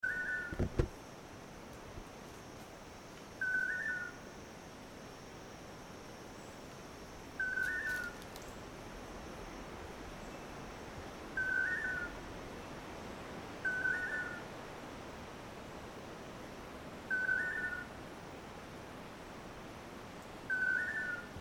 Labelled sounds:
Long-tailed Manakin (Chiroxiphia linearis)
- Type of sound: song
- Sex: male
- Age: adult
- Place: Monteverde, Provincia de Puntarenas, Costa Rica
- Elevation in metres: 1500
- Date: 2021-07-16 16:30
- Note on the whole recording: Two males dueting